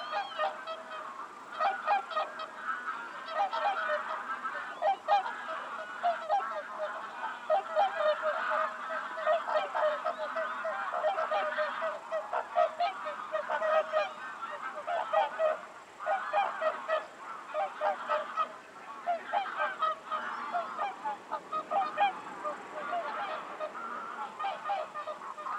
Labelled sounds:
Whooper Swan (Cygnus cygnus)
- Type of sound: call